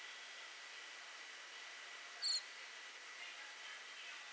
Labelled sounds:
Common Blackbird (Turdus merula)
- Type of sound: nocturnal flight call
- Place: Plaça Vila VNG - Catalunya, Spain
- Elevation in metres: 20
- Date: 2022-11-07 00:15